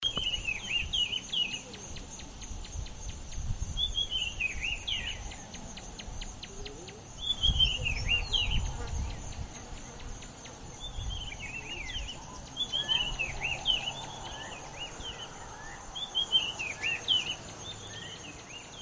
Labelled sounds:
White-browed Scrub Robin (Cercotrichas leucophrys)
- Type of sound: song
- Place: Chirundu Road, Siavonga, Southern, Zambia
- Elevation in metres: 750
- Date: 2014-12-28 09:30